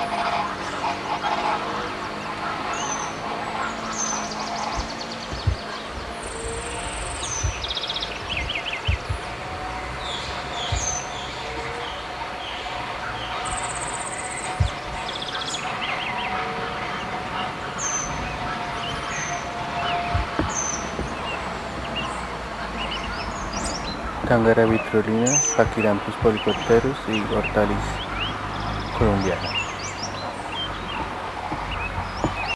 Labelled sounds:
Colombian Chachalaca (Ortalis columbiana)
- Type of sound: song